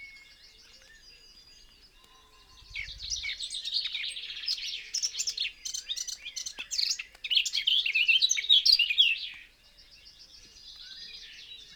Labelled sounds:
Eurasian Blackcap (Sylvia atricapilla)
- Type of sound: song